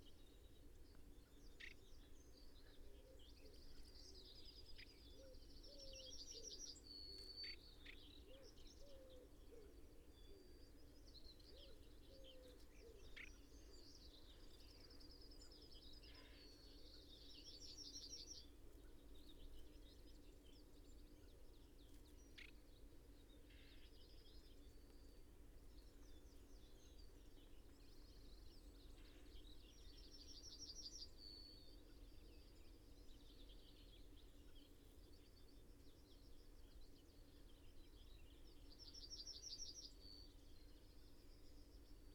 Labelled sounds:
Common Whitethroat (Curruca communis)